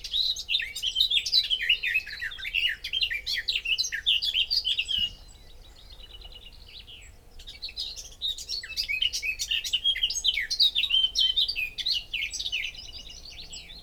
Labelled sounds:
Garden Warbler (Sylvia borin)
- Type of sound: song